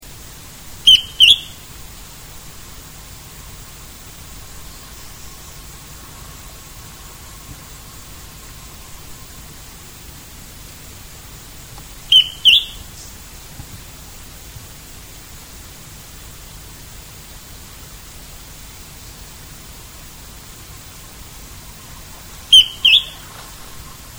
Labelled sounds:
Ferruginous Antbird (Drymophila ferruginea)
- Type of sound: song
- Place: Parque do Zizo, Sao Paulo State, Brazil
- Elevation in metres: 630
- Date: 2005-11-22 14:00
- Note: along forest edge